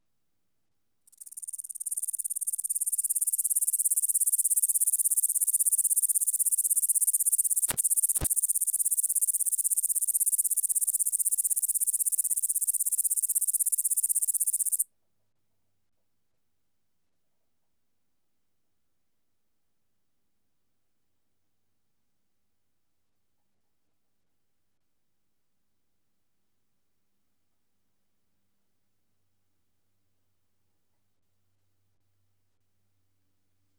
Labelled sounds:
Upland Green Bush-cricket (Tettigonia cantans)
- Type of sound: calling song
- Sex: male
- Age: adult
- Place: N Bad Nenndorf, Germany
- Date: 1993-10-01
- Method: studio recording
- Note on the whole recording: m, roep op 35cm, te hard+storingen, 15°C, setting:3